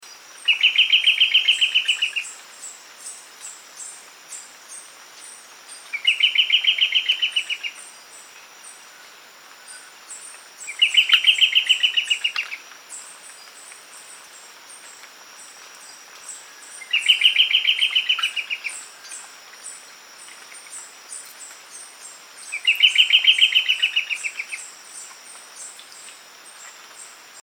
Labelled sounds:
Dusky Antbird (Cercomacroides tyrannina)
- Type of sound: song
- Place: Pipeline Road, Soberania NP, Panama
- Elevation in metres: 50
- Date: 2016-12-23